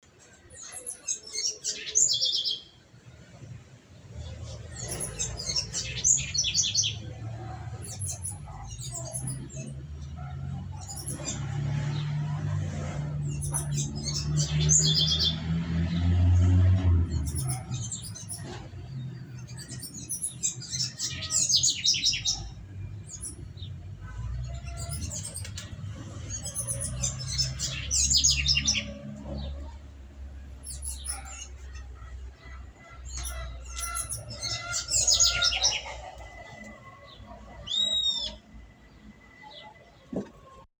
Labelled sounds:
House Wren (Troglodytes aedon)
- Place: Los Esteros (near Manta), Manta, Manabí, Ecuador
- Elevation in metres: 20
- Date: 2022-07-12 08:52